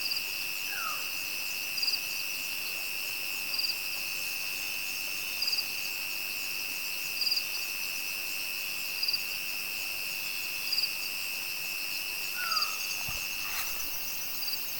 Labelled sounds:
Giant Scops Owl (Otus gurneyi)
- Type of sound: call
- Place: Senator Ninoy Aquino Mindanao, Philippines
- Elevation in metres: 100
- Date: 2018-05-16 05:00